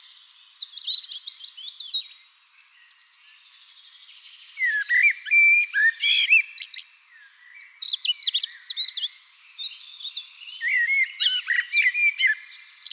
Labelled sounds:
Common Blackbird (Turdus merula)
- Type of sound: song